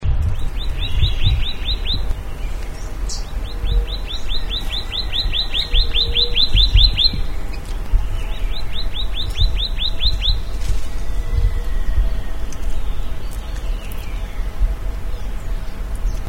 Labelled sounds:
Scrub Greenlet (Hylophilus flavipes)
- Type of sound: song
- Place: Municipio de Pandi (cundinamarca)_4° 11' 39'' N, 74°29' 26'', Colombia
- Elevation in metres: 850
- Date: 2009-08-21 08:00